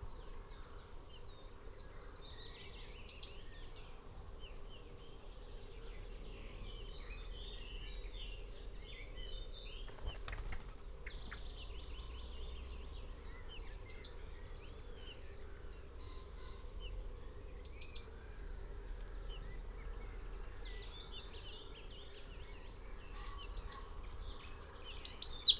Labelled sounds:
Willow Warbler (Phylloscopus trochilus)
- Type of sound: song